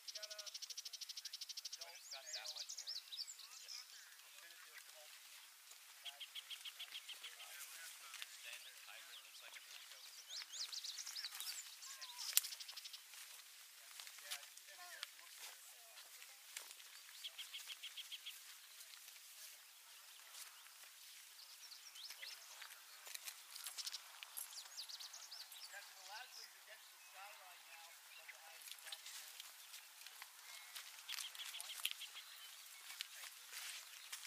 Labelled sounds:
Yellow-breasted Chat (Icteria virens)
- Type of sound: song
- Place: Rabbit Mountain, United States
- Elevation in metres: 1700
- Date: 2015-07-11 07:00